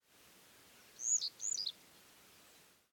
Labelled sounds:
Western Yellow Wagtail (Motacilla flava)
- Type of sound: song
- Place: near Jagłowo, Gmina Suchowola, Sokółka County, podlaskie, Poland
- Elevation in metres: 110
- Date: 2022-06-05 17:10